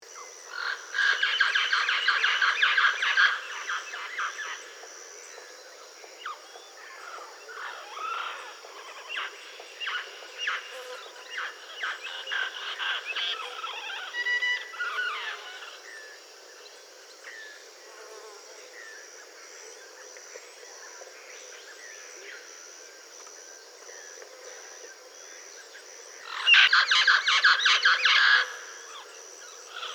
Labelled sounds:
Kawall's Amazon (Amazona kawalli)
- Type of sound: call
- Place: Cristalino Jungle Lodge, MT, Brazil
- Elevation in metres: 250
- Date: 2009-08-27 16:30